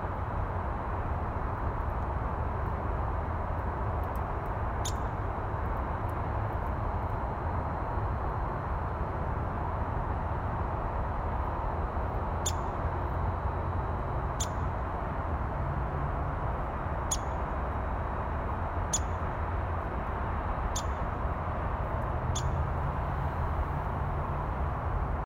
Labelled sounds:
Downy Woodpecker (Dryobates pubescens)
- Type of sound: call